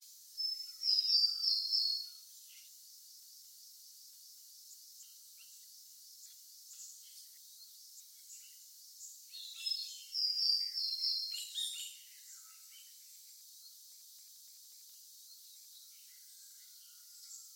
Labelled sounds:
Large-billed Leaf Warbler (Phylloscopus magnirostris)
- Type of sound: song
- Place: Sinharaja, Sri Lanka
- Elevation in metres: 800
- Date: 2013-12-02 06:00